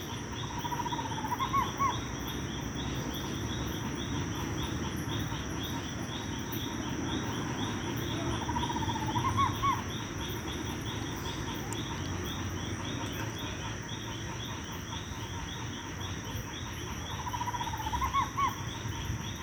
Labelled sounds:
Tropical Screech Owl (Megascops choliba)
- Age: adult
- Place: Esperanza, Departamento Las Colonias, Santa Fe, Argentina
- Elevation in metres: 40
- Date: 2021-01-30 21:00